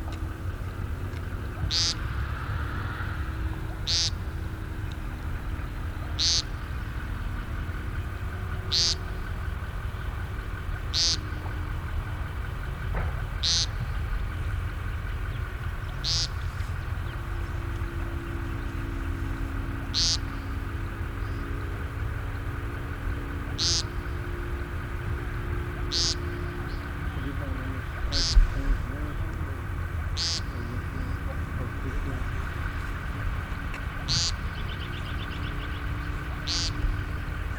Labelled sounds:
American Woodcock (Scolopax minor)